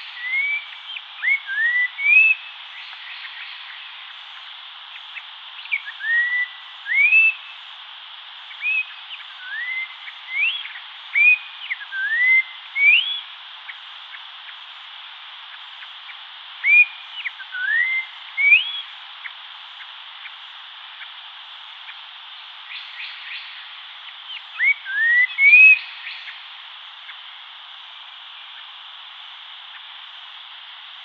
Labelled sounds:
Tanzanian Illadopsis (Illadopsis distans)